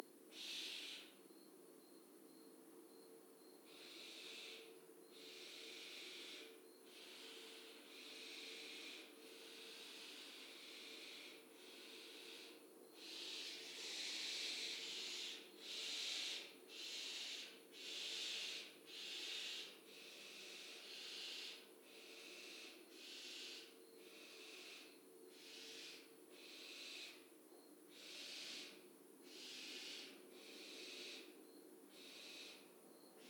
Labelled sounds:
Western Barn Owl (Tyto alba)
- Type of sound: begging call
- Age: nestling
- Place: Arrondissement de Saint-Jean-d'Angély (near Les Nouillers), Charente-Maritime, Nouvelle-Aquitaine, France
- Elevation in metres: 40
- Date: 2022-07-03 00:00
- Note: Piège à son dans un pigeonnier